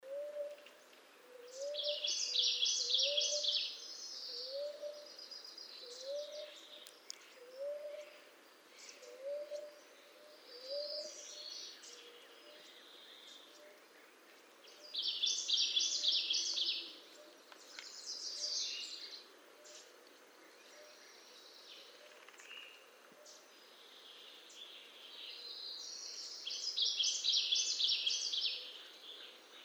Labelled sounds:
Common Ground Dove (Columbina passerina)
- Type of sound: song
- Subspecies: pallescens
- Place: San Bernardino National Wildlife Refuge, Cochise County, Arizona, United States
- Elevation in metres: 1100
- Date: 2015-05-10 08:56
- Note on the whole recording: another bird singing in the background